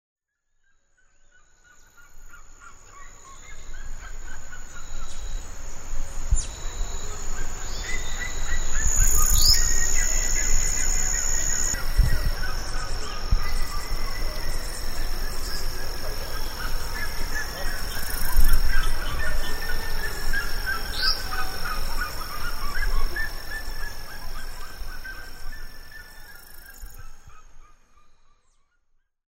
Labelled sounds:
Yellow-olive Flatbill (Tolmomyias sulphurescens)
- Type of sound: call
- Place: Rio do Peixe, Socorro, Sao Paulo state, Brazil
- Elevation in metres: 800
- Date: 2011-05-26 09:00